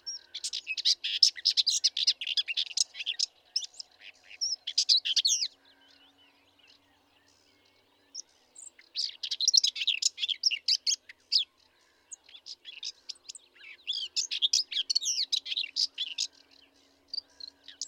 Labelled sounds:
Common Whitethroat (Curruca communis)
- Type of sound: song